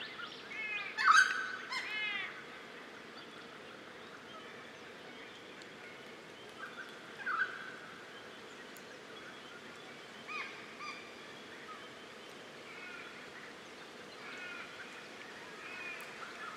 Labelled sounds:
Noisy Friarbird (Philemon corniculatus)